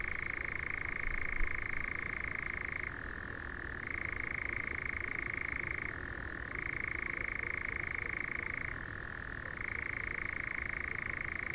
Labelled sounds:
European Nightjar (Caprimulgus europaeus)
- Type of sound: song
- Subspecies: meridionalis
- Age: adult
- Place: Vácrátót, Veresegyházi, Pest County, Hungary
- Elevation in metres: 130
- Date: 2020-07-04 21:15
- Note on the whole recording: No modification. The bird responded to playback and sang from the edge of a clearing in an open sandy woodland area (deciduous mixed with non-native pine trees)